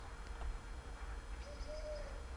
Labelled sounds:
Common Blackbird (Turdus merula)
- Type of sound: flight call
- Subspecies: merula
- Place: Gmina Kęty (near Kęty), Powiat oświęcimski, Małopolskie, Poland
- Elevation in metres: 280
- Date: 2021-12-21 9:20